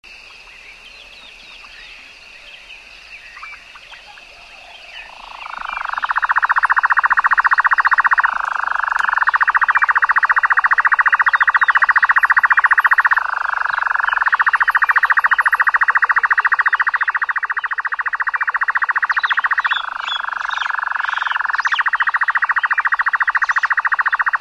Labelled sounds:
Square-tailed Nightjar (Caprimulgus fossii)
- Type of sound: song
- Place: Rwakobo Lodge, Uganda
- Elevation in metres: 1325
- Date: 2015-09-10 06:13